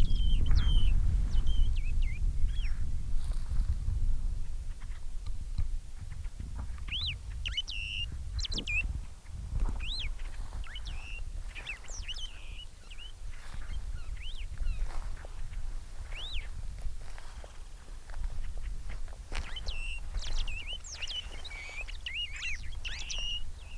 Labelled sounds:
Yellow-rumped Marshbird (Pseudoleistes guirahuro)
- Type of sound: song